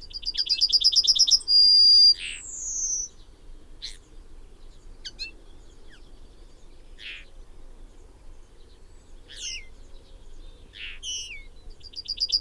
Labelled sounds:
Yellowhammer (Emberiza citrinella)
- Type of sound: song